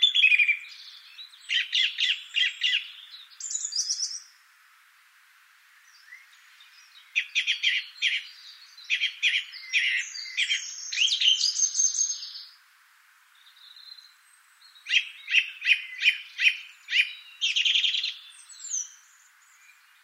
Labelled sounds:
Song Thrush (Turdus philomelos)
- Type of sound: song